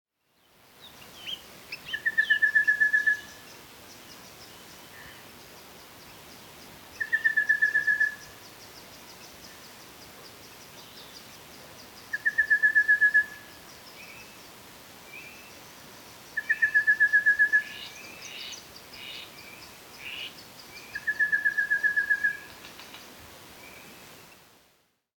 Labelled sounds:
Olive Bushshrike (Chlorophoneus olivaceus)
- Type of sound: call, song
- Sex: male
- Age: adult
- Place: H40, Mbona Private Nature Reserve, Karkloof, uMgungundlovu District Municipality, KwaZulu-Natal, South Africa
- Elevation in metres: 1400
- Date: 1991-10-19 07:15
- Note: Bird singing (one of a variety of song phrases) and calling from trees at edge of indigenous mistbelt forest; same individual(s) as XC779395, XC779396. Original analogue recording digitized. Minimal high pass filtering applied; normalized to -12dB